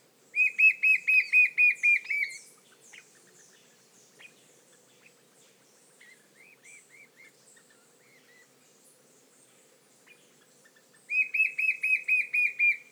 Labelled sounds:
White-shouldered Fire-eye (Pyriglena leucoptera)